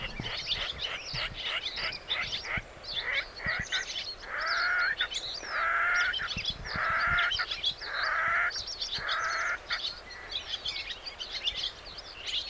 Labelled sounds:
Red-necked Grebe (Podiceps grisegena)
- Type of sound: song
- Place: Gedser, Kroghage, Denmark
- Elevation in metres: 2
- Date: 2014-05-25 04:00
- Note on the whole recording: Was recording barn swallow singing from a nigh roost in a reed belt along a small lake/pond when I heard and then saw the grebe on the water a bit a way